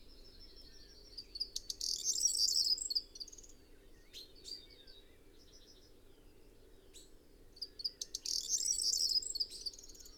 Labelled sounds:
Corn Bunting (Emberiza calandra)
- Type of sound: song